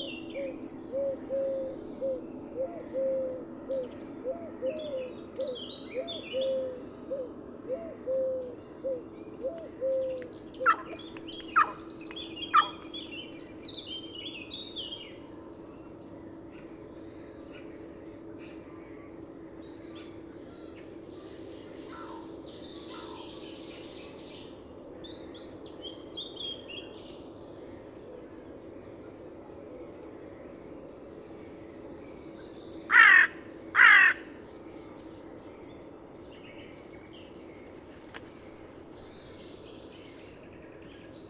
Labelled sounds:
Carrion Crow (Corvus corone)
- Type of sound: call